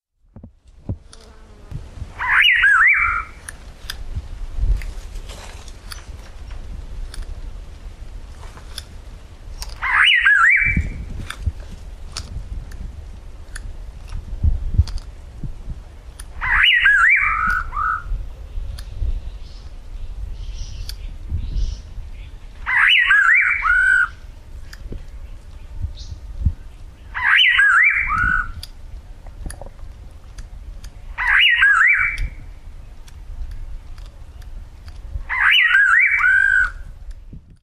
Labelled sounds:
Malayan Laughingthrush (Trochalopteron peninsulae)
- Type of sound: song
- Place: Bukit Fraser, Raub, Pahang, Malaysia
- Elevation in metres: 1300
- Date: 2013-07-23 07:30